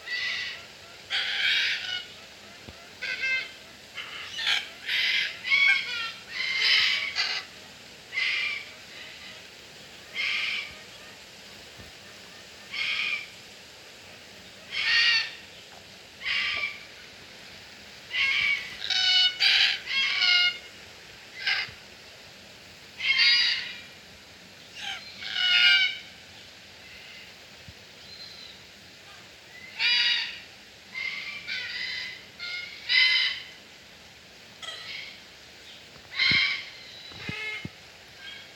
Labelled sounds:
Red-tailed Black Cockatoo (Calyptorhynchus banksii)
- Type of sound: call